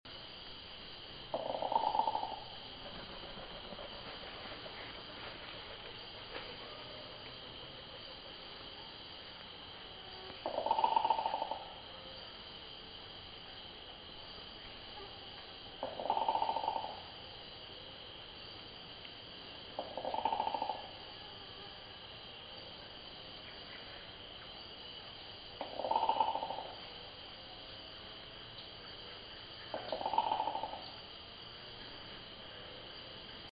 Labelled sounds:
Green Ibis (Mesembrinibis cayennensis)
- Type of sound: call
- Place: Finca El Gomo/ Vd Samaritana - Piamonte, Cauca, Colombia
- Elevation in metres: 260
- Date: 2021-08-22 09:00